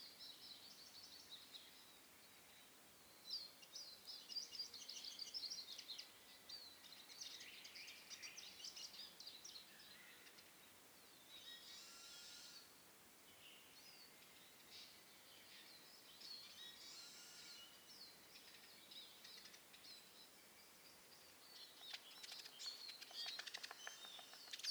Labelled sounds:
Eurasian Siskin (Spinus spinus)